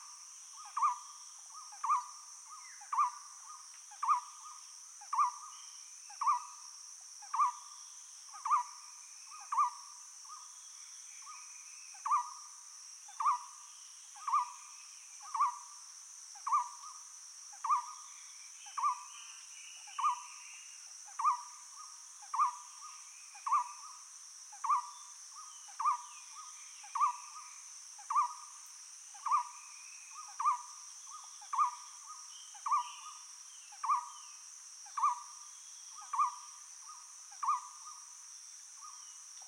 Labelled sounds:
Golden-throated Barbet (Psilopogon franklinii)
- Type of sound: song
- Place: Doi Lang, near Upper Army Checkpoint, Thailand
- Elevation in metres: 2000
- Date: 2020-02-26 09:30